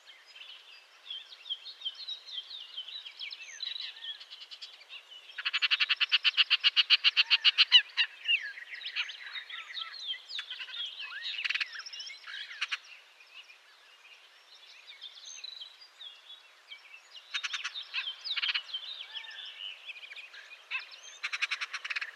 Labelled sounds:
Bullock's Oriole (Icterus bullockii)